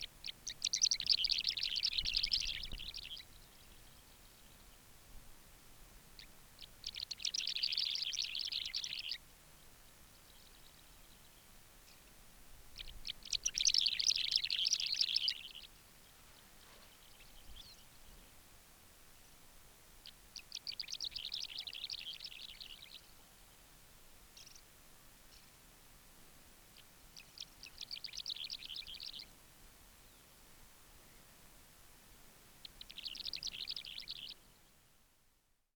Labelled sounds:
Mediterranean Short-toed Lark (Alaudala rufescens)